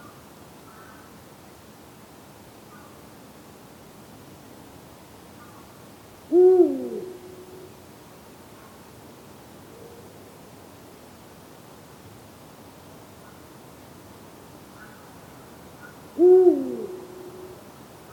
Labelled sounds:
Eurasian Eagle-Owl (Bubo bubo)
- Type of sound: song